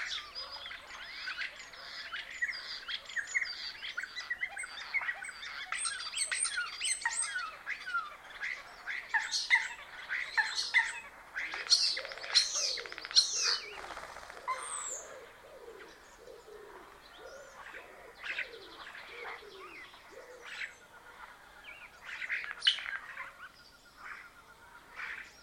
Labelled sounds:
Common Starling (Sturnus vulgaris)
- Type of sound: song